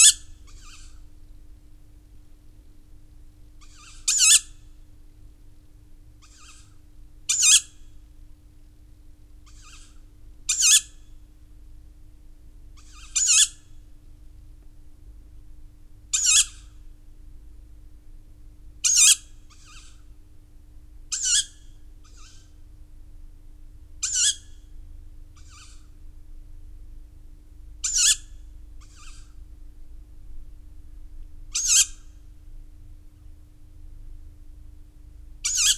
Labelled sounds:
Tawny Owl (Strix aluco)
- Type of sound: call